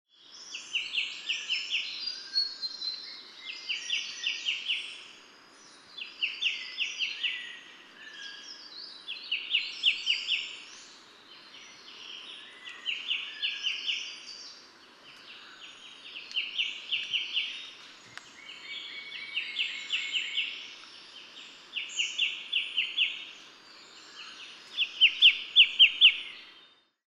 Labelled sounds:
Blyth's Shrike-babbler (Pteruthius aeralatus)
- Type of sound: song
- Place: Mount Kinabalu lower slopes, Bukit Ular trail, Sabah, Borneo, Malaysia
- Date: 2017-02-05 09:00